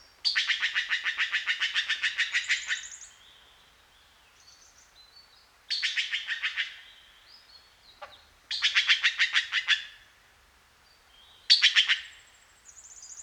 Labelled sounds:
Yellow-billed Blue Magpie (Urocissa flavirostris)
- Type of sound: call